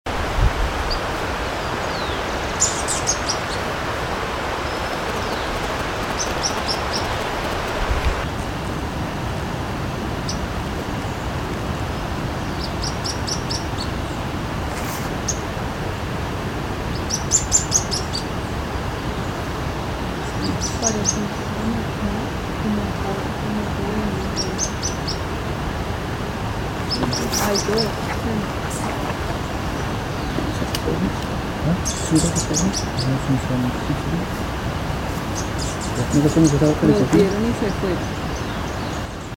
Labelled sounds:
Streaked Xenops (Xenops rutilans)
- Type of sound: song
- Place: Silvania, Vereda El Granado, Colombia
- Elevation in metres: 2200
- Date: 2012-01-20 10:00